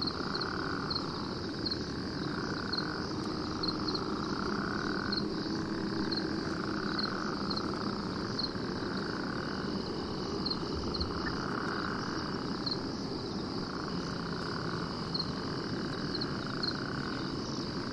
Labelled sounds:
Lichtenstein's Sandgrouse (Pterocles lichtensteinii)